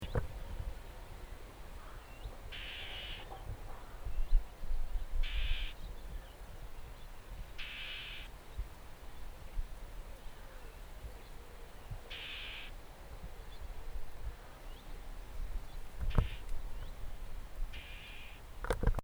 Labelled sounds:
Common Whitethroat (Curruca communis)
- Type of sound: call
- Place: Great Britain (near Crimond), Aberdeenshire, Scotland, United Kingdom
- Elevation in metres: 0
- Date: 2019-07-03 11:30
- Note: Calls from bird in hedgerow; also Willow Warbler